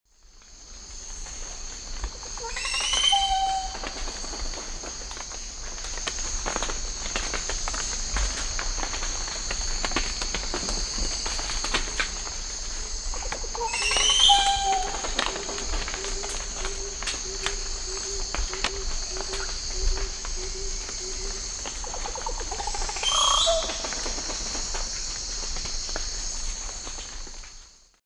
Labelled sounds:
Crested Oropendola (Psarocolius decumanus)
- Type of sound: song
- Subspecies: decumanus
- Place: Sucumbíos: 'Sacha Lodge', n bank Río Napo, Ecuador
- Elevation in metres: 220